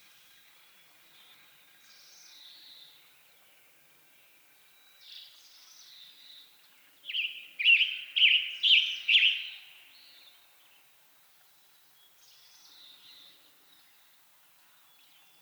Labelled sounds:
Western Tanager (Piranga ludoviciana)
- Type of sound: song